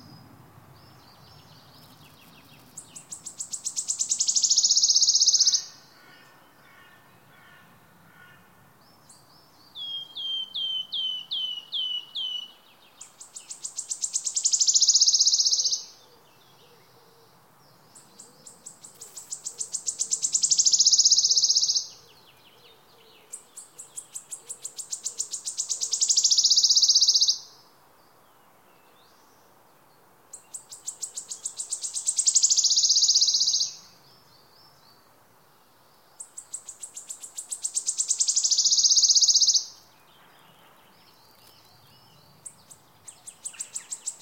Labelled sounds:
Wood Warbler (Phylloscopus sibilatrix)
- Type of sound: song